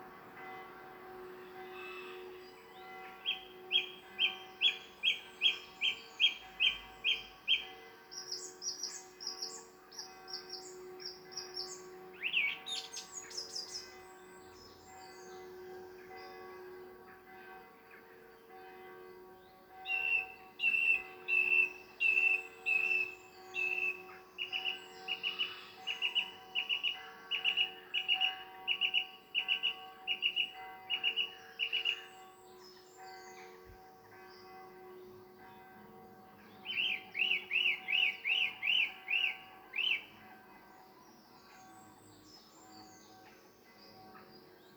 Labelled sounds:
Song Thrush (Turdus philomelos)
- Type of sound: song